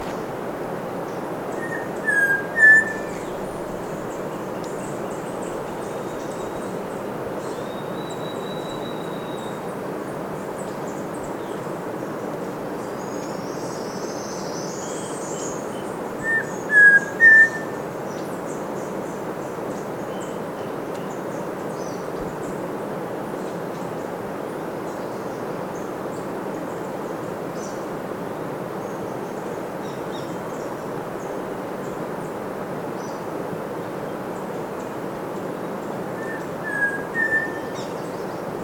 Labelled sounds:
Rusty-tinged Antpitta (Grallaria przewalskii)
- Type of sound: song
- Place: El Incienso, Peru
- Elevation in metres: 2100
- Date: 2016-10-07 08:00